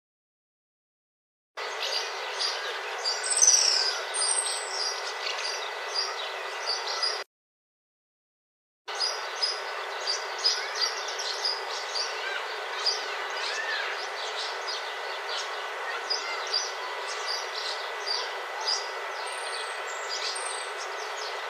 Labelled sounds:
Little Swift (Apus affinis)
- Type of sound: flight call